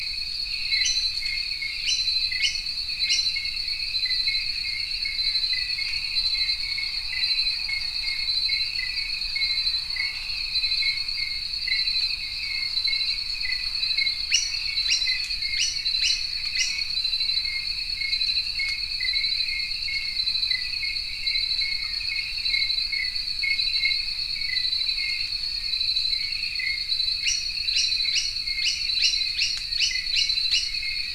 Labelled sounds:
Olivaceous Woodcreeper (Sittasomus griseicapillus)
- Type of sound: call
- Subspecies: reiseri
- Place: Chapada de Araripe, Ceará, Brazil
- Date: 2004-01-30 05:15
- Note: ID certainty 90%. (Archiv. tape 304 side B track 23 seq. A)